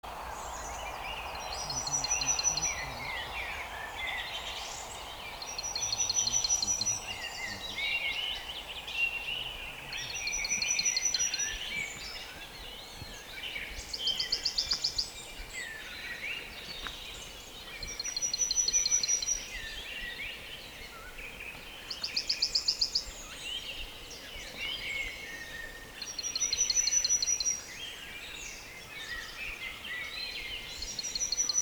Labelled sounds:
Yellowhammer (Emberiza citrinella)
- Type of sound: song
- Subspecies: erythrogenys
- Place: Laishevskiy rayon, Respublika Tatarstan, Russian Federation
- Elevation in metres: 110
- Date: 2016-05-02 05:00